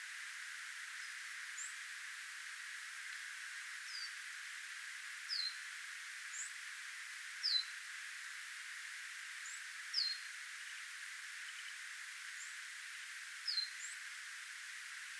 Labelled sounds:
Coal Tit (Periparus ater)
- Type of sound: call